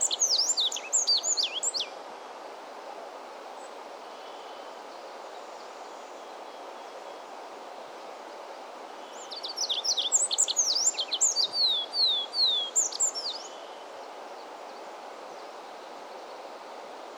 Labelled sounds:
Olive-backed Pipit (Anthus hodgsoni)
- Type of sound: song